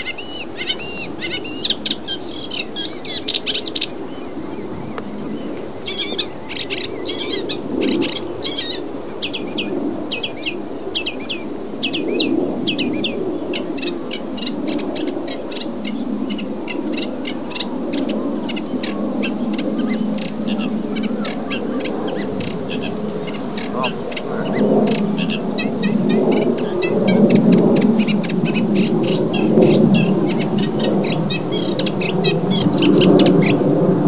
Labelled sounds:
Eurasian Reed Warbler (Acrocephalus scirpaceus)
- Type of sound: song